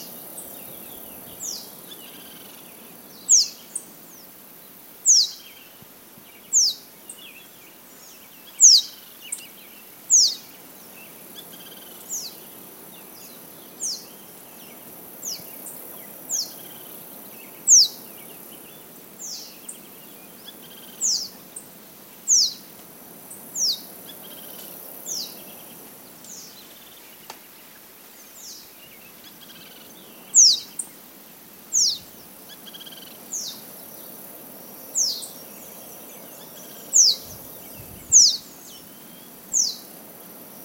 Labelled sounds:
Blue-and-white Swallow (Pygochelidon cyanoleuca)